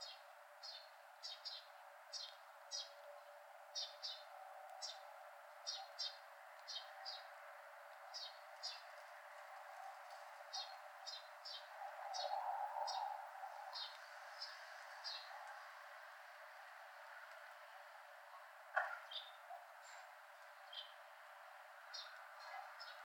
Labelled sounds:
Eurasian Tree Sparrow (Passer montanus)
- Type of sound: call